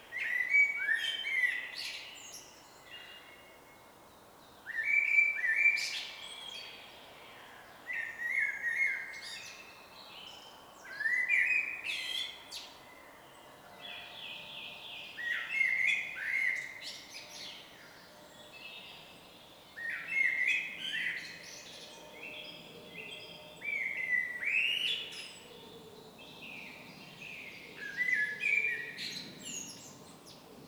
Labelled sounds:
Common Blackbird (Turdus merula)
- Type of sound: song